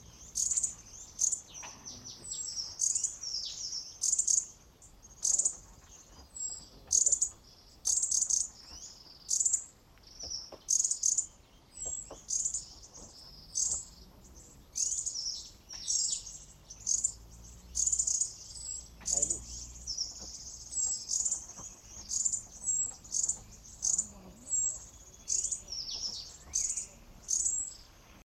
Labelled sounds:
Chestnut-crowned Warbler (Phylloscopus castaniceps)
- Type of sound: call